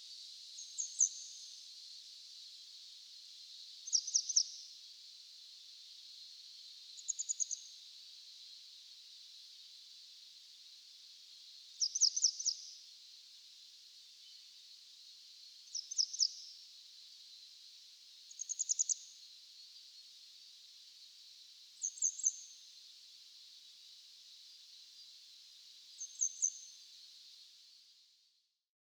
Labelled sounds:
Grey Wagtail (Motacilla cinerea)